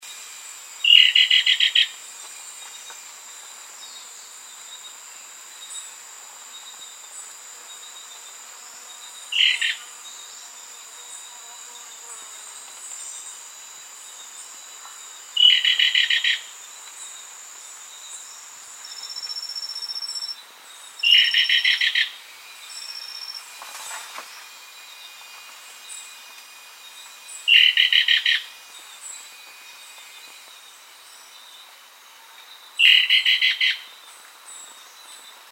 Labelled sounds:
Sucre Antpitta (Grallaricula cumanensis)
- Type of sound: call
- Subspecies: pariae
- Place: Cerro Humo, Paria Peninsula, Sucre, Venezuela
- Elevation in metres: 950
- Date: 2005-10-29 10:00